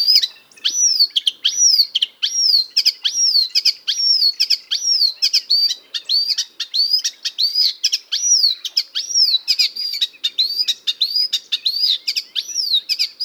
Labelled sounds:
Eurasian Reed Warbler (Acrocephalus scirpaceus)
- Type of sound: song